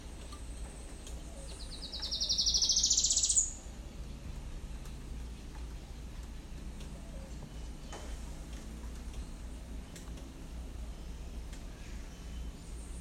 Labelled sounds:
Adelaide's Warbler (Setophaga adelaidae)
- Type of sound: song
- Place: Toa Baja, Toa Baja, Puerto Rico
- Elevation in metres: 0
- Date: 2017-05-16 10:00
- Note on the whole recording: Only one individual, jumping in the middle-upper strata of a bamboo patch, close to the wetland. ID confirmed by David Hollie